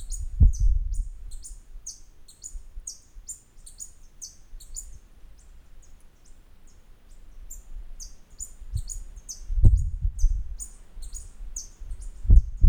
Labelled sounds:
Lesser Violetear (Colibri cyanotus)
- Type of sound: song